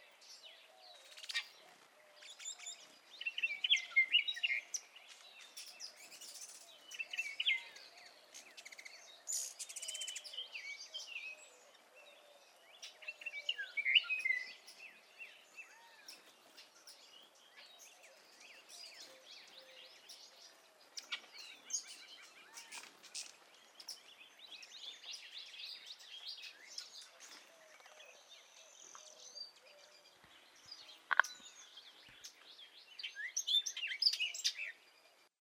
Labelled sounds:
Hooded Oriole (Icterus cucullatus)
- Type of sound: song